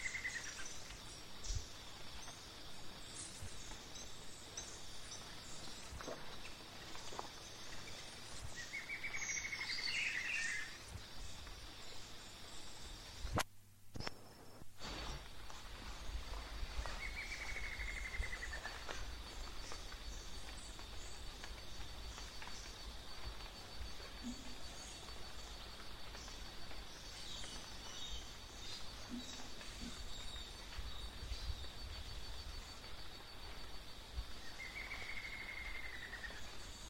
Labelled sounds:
Ash-throated Antwren (Herpsilochmus parkeri)
- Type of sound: song
- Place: near Affluente below Abra Patricia, Peru
- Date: 2006-06-06 07:00